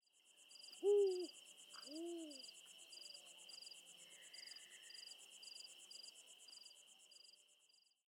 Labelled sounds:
Spotted Eagle-Owl (Bubo africanus)
- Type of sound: call
- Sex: male
- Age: adult
- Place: Pomfret (near Tosca), Bophirima, North West, South Africa
- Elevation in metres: 1100
- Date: 2022-04-11 18:30
- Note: Calling from bushes along road in the dark